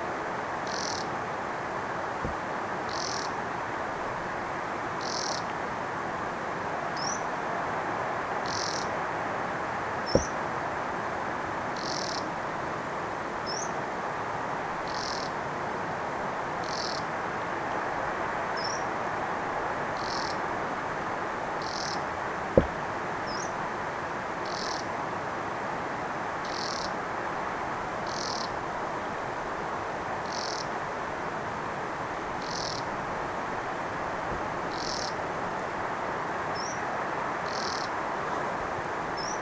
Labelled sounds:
Taiga Flycatcher (Ficedula albicilla)
- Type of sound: alarm call